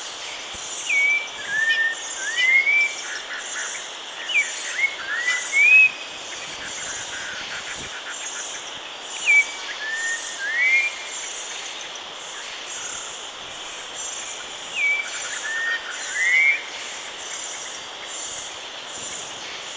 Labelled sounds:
Tanzanian Illadopsis (Illadopsis distans)